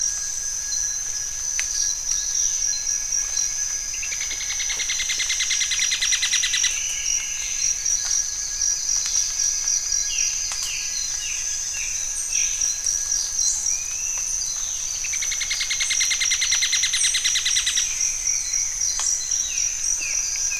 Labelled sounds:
White-flanked Antwren (Myrmotherula axillaris)
- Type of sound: song
- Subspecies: axillaris
- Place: Caño Colorado, Monagas, Venezuela
- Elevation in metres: 0
- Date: 1994-05-22 05:30
- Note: ID certainty 100%. (Archiv. tape 10 side A track 8 seq. A)